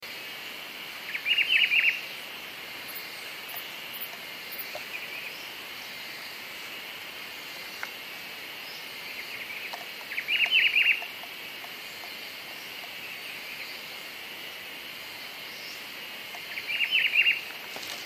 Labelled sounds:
Rufous-browed Peppershrike (Cyclarhis gujanensis)
- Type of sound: song
- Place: Brazil Minas Gerais, Brazil
- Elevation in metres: 700
- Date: 2013-03-02 08:30